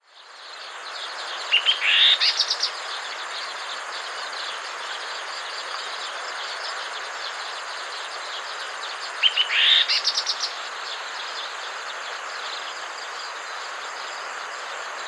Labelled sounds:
Chestnut-capped Babbler (Timalia pileata)
- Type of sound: song
- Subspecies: smithi
- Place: Lai Ngao (near Muang Yai), Wiang Kaen District, Chiang Rai, Thailand
- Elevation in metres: 340
- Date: 2023-08-15 18:38